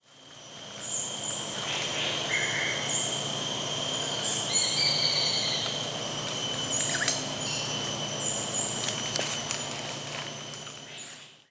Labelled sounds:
Japanese Sparrowhawk (Accipiter gularis)
- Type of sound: call
- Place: Pulau Ubin, Singapore
- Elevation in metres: 0
- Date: 2019-01-06 10:00